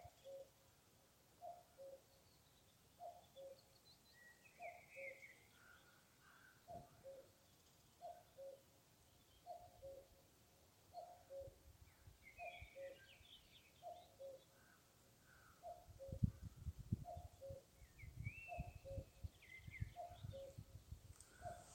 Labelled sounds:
Common Cuckoo (Cuculus canorus)
- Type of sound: song